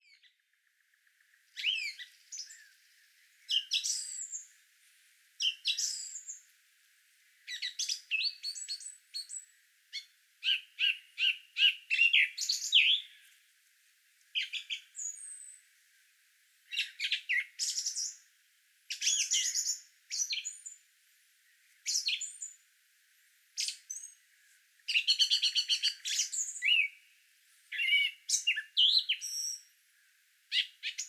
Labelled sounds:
Song Thrush (Turdus philomelos)
- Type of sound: song
- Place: Suwałki (near Wigry), suwalski, podlaskie, Poland
- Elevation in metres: 130
- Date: 2017-06-05 22:30